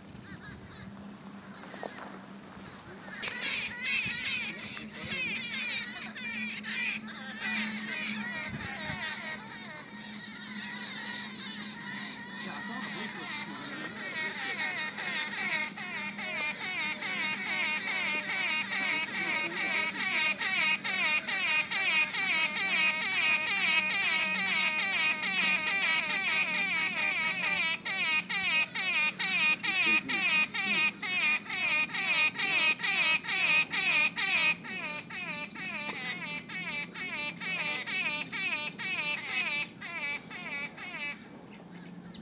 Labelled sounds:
Large Grey Babbler (Argya malcolmi)
- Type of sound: call